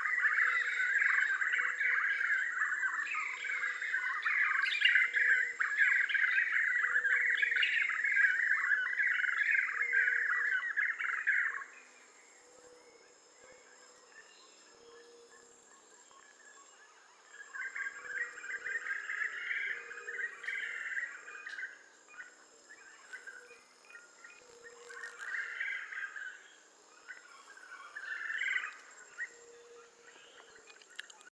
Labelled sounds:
Black-fronted Nunbird (Monasa nigrifrons)